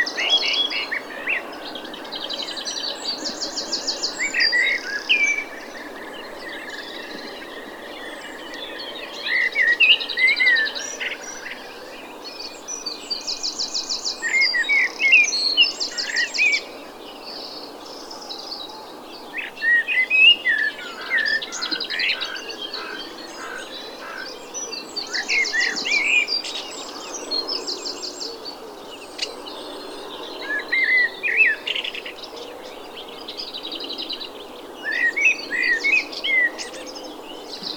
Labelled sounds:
Common Blackbird (Turdus merula)
- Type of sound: song